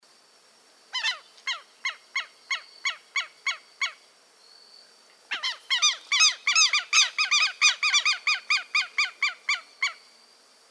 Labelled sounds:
Southern Lapwing (Vanellus chilensis)
- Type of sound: call
- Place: Rio Sucuriú, Três Lagoas, Mato Grosso do Sul, Brazil
- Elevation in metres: 290
- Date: 2019-07-22 8:55